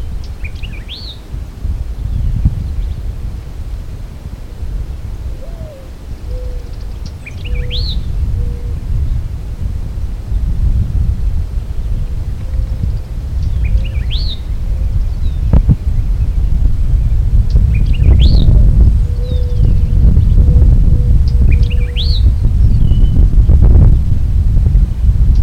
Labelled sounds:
White-eyed Vireo (Vireo griseus)
- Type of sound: song